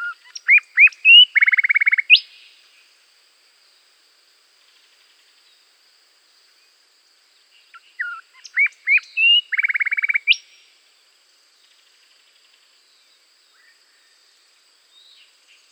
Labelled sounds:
Sinaloa Wren (Thryophilus sinaloa)
- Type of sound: song